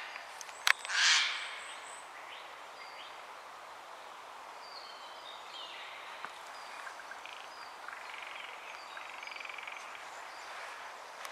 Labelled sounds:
Eurasian Jay (Garrulus glandarius)
- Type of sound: alarm call